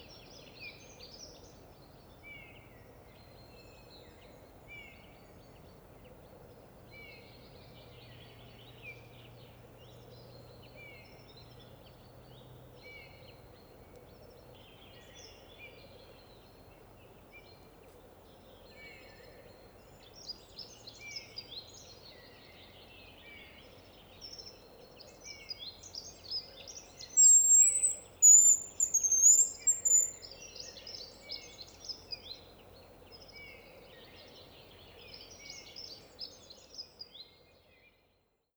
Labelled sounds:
Hazel Grouse (Tetrastes bonasia)
- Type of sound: song